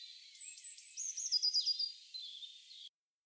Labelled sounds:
Eurasian Blue Tit (Cyanistes caeruleus)
- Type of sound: subsong
- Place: Ambazac, Haute-Vienne, Nouvelle-Aquitaine, France
- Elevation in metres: 400
- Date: 2021-04-08 07:00